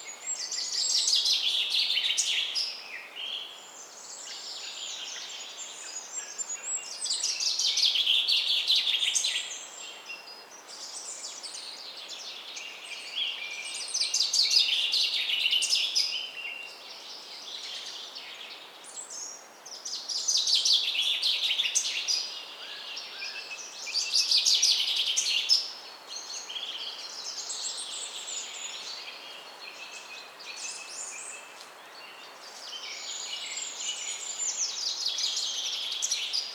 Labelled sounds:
Common Chaffinch (Fringilla coelebs)
- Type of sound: song